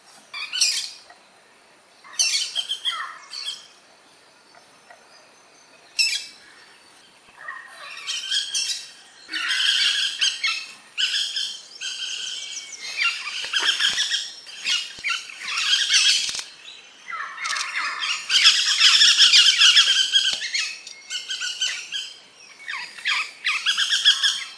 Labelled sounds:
White-eared Parakeet (Pyrrhura leucotis)
- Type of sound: song
- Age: adult
- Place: Reserva Natural da Vale - Linhares, Espirito Santo, Brazil
- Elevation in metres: 70
- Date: 2019-10-19 5:57